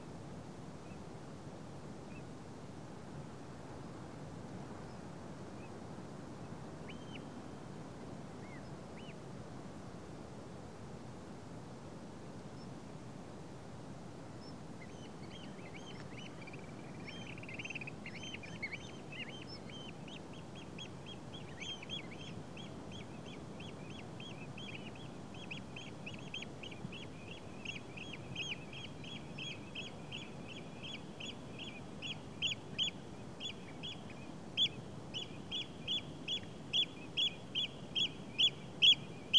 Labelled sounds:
Eurasian Oystercatcher (Haematopus ostralegus)
- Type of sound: nocturnal flight call
- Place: Barleycove, County Cork, Ireland
- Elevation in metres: 0
- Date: 2022-03-27 07:00